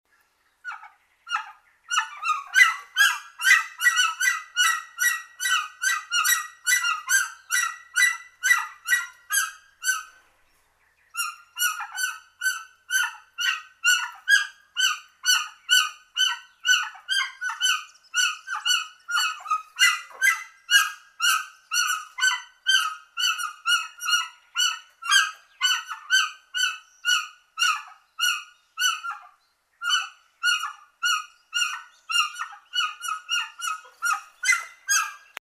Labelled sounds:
White-winged Guan (Penelope albipennis)
- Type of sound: call?
- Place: El Tocto track, Lambayeque, Peru
- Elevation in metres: 140
- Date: 2011-01-08
- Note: captive bird from breeding program